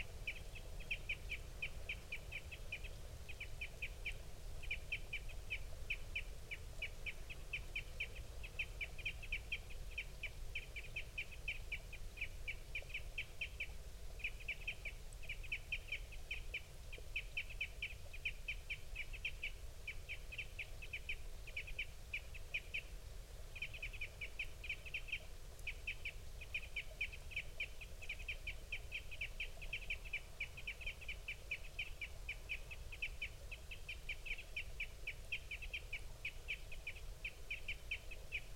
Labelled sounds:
Red Crossbill (Loxia curvirostra)